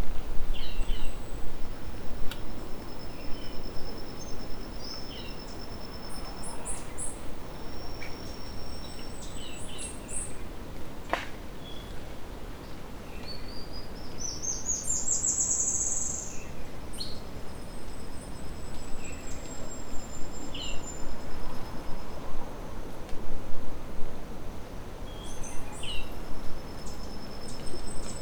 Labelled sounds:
Rufous-rumped Antwren (Euchrepomis callinota)
- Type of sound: song